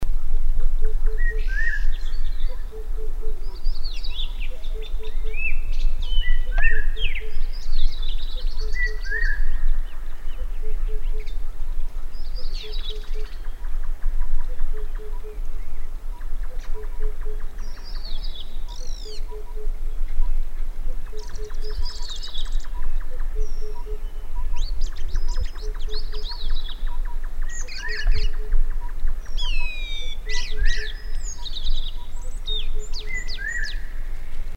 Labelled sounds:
Grey-winged Blackbird (Turdus boulboul)
- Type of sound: song
- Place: Eaglenest Wildlife Sanctuary, Arunachal Pradesh, India
- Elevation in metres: 2150
- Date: 2011-04-22 19:00